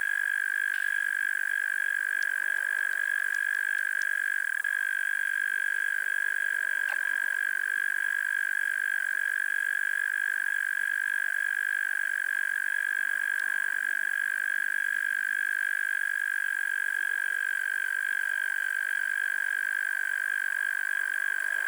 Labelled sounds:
European mole cricket (Gryllotalpa gryllotalpa)
- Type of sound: song